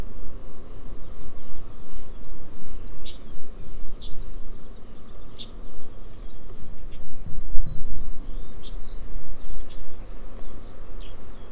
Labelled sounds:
Eurasian Tree Sparrow (Passer montanus)
- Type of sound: call
- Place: Tory Island, County Donegal, County Donegal, Ireland
- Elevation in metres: 10
- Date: 2023-06-18 08:00